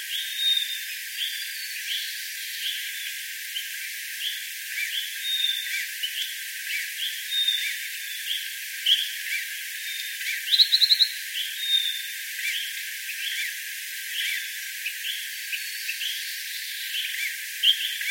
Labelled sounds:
Short-billed Minivet (Pericrocotus brevirostris)
- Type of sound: call